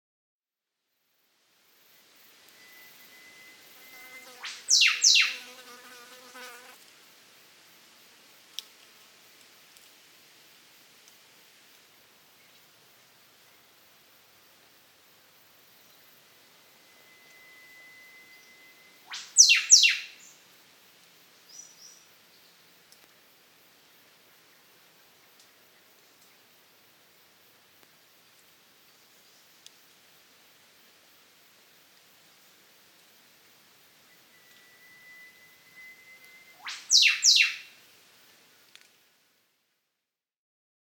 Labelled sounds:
Eastern Whipbird (Psophodes olivaceus)
- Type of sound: song
- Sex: female, male
- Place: Barren Grounds, New South Wales, Australia
- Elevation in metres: 600
- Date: 2012-10-16 09:30